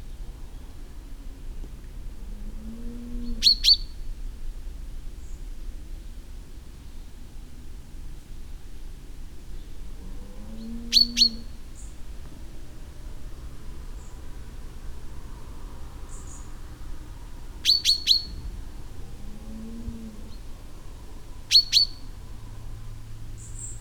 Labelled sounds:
Common Chaffinch (Fringilla coelebs)
- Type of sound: call